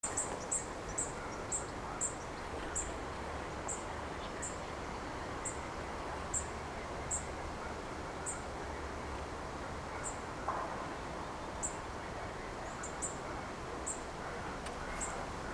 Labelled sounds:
Hawfinch (Coccothraustes coccothraustes)
- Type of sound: begging call, call
- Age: adult, juvenile
- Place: Cheboksary, Gorod Cheboksary, Chuvashia, Russian Federation
- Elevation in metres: 140
- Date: 2020-06-21 17:30